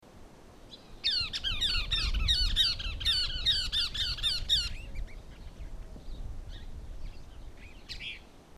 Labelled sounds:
Cassin's Kingbird (Tyrannus vociferans)
- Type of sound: call, interaction calls in flight
- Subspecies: vociferans
- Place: Rodeo, Hidalgo County, New Mexico, United States
- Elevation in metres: 1200
- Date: 2008-07-20